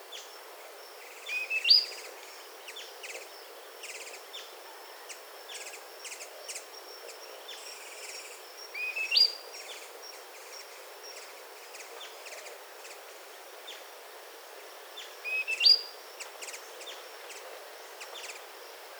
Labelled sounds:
Peruvian Tyrannulet (Zimmerius viridiflavus)
- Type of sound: song
- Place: Jepelacio (near Pacaypite), Moyobamba, San Martín, Peru
- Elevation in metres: 1300
- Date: 2023-11-15 08:30